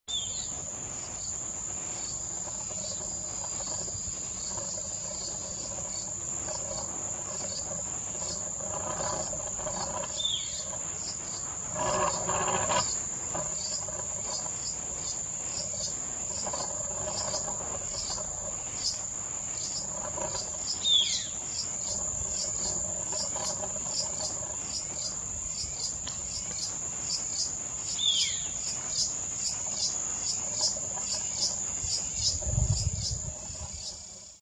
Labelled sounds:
Crane Hawk (Geranospiza caerulescens)
- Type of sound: flight call
- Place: Termas del Dayman, Departamento de Salto- Uruguay, Uruguay
- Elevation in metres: 10
- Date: 2020-03-10 12:00